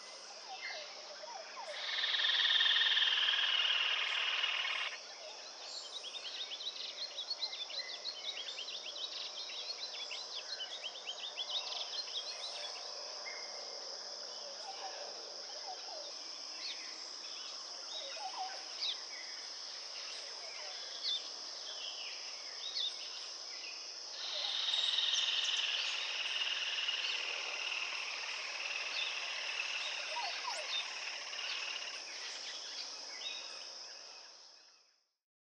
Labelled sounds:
White-throated Crake (Laterallus albigularis)
- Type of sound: song